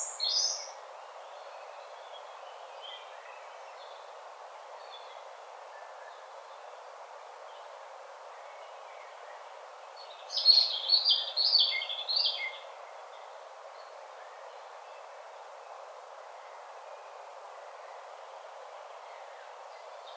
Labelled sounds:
European Robin (Erithacus rubecula)
- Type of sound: song